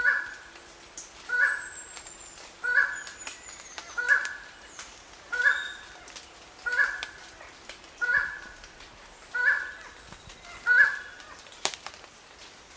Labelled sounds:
Highland Tinamou (Nothocercus bonapartei)
- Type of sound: song